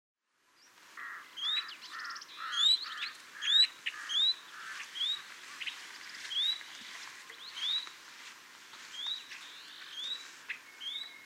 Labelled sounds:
Long-tailed Minivet (Pericrocotus ethologus)
- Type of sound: song
- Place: Chopta, Kedarnath NP, Uttarakhand, India
- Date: 2019-04-18 09:30